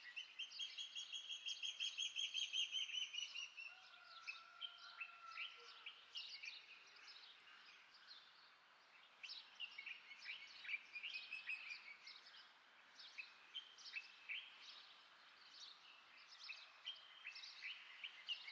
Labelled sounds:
Senegal Thick-knee (Burhinus senegalensis)
- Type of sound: song
- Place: Almadies, Ngor, Dakar, Senegal
- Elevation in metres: 10
- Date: 2015-05-09 06:20
- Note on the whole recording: 2-3 presumed breeders calling more excitedly, and later in the morning (usually nocturnal) than usual